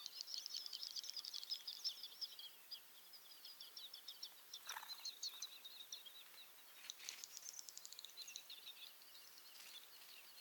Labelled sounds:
Great Snipe (Gallinago media)
- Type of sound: song